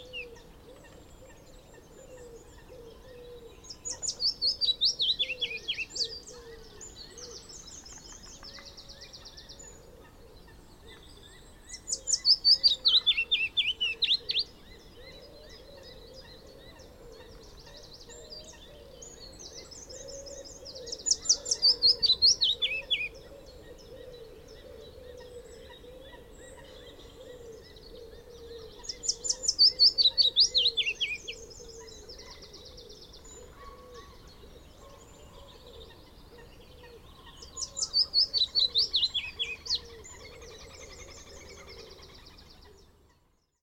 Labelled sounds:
Willow Warbler (Phylloscopus trochilus)
- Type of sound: song